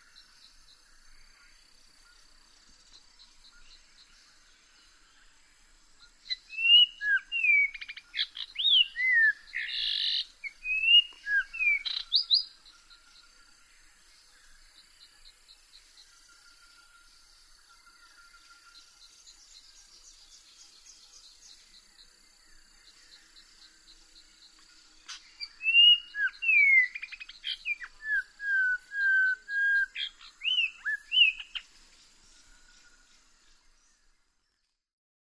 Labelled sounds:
Fire-crested Alethe (Alethe castanea)
- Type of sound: song